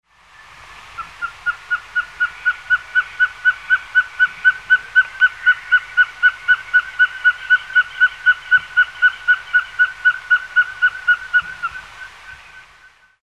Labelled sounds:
Austral Pygmy Owl (Glaucidium nana)
- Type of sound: song
- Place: PN Lago Puelo, Chubut, Argentina